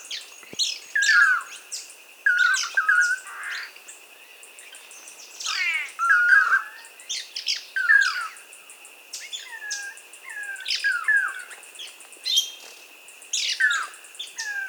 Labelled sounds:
Lance-tailed Manakin (Chiroxiphia lanceolata)